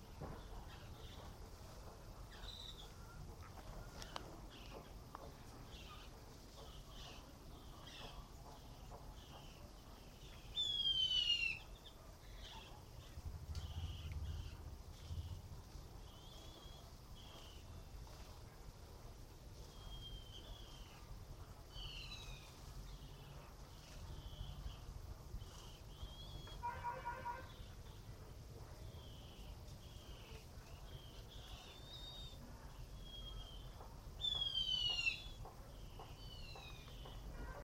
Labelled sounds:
White-throated Laughingthrush (Pterorhinus albogularis)
- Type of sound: call, flight call, song
- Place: Sigri, Uttarakhand, India
- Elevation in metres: 2200
- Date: 2016-12-15 11:09